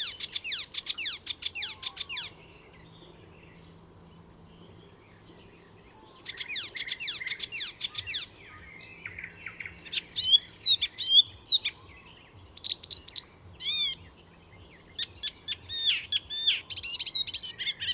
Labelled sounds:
Icterine Warbler (Hippolais icterina)
- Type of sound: song